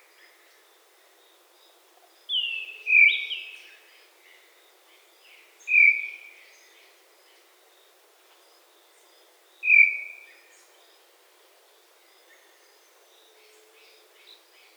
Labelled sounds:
Brown Tinamou (Crypturellus obsoletus)
- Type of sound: song